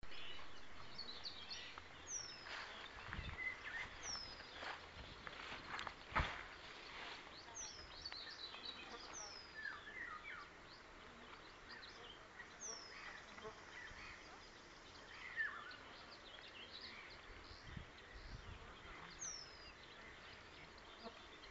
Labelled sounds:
Eurasian Penduline Tit (Remiz pendulinus)
- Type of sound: call, song
- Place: Russian Federation Alatyr, Russian Federation
- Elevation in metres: 80
- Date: 2013-06-08 08:30